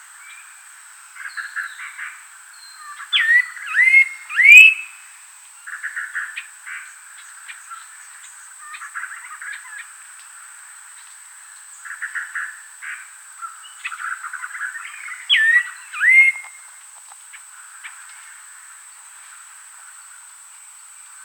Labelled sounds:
Tanzanian Illadopsis (Illadopsis distans)
- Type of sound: call, song
- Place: Jozani Forest NP, Kusini, Unguja South Region, Tanzania
- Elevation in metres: 20
- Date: 2021-01-08 06:44